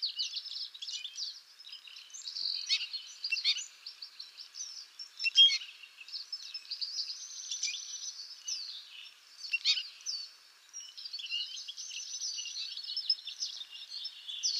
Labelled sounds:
Lawrence's Goldfinch (Spinus lawrencei)